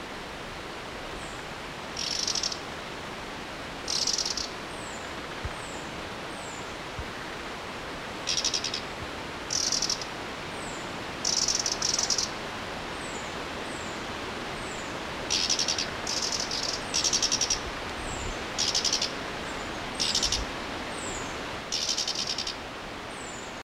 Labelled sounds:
Mountain Wren (Troglodytes solstitialis)
- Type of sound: Alarm call